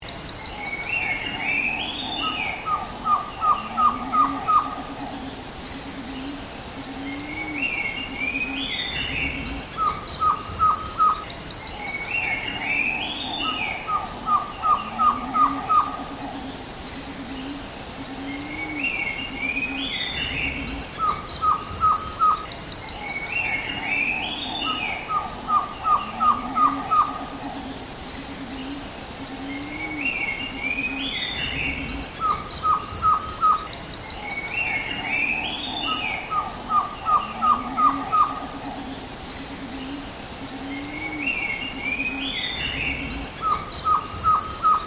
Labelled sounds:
Scarce Swift (Schoutedenapus myoptilus)
- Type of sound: call
- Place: Kimhandu Hill, Uluguru South F.R, Morogoro Region, Tanzania
- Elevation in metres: 2145
- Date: 1993-10-22 06:04